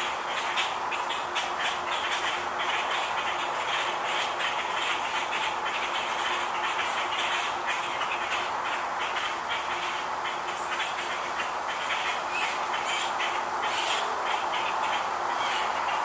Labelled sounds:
Common Grackle (Quiscalus quiscula)
- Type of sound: flight call